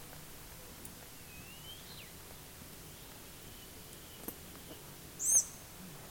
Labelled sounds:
Island Thrush (Turdus poliocephalus)
- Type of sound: call
- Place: Gunung Welirang Java, Indonesia
- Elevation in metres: 2700
- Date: 2018-10-16 16:30